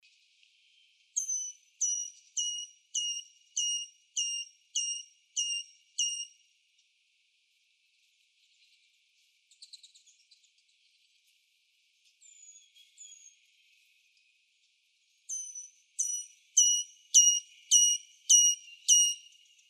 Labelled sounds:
Violet-crowned Hummingbird (Leucolia violiceps)
- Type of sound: song
- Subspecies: ellioti
- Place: Alamos, Sonora, Mexico
- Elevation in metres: 300
- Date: 2014-12-18 06:56
- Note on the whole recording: 2nd of 2 recordings of this situation, the other XC400833; heavily filtered to remove roosters and other residential noise